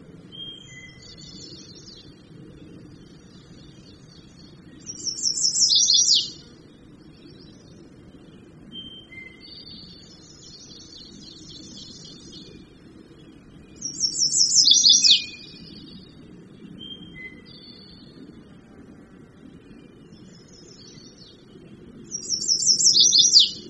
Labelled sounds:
Chestnut-sided Warbler (Setophaga pensylvanica)
- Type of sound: song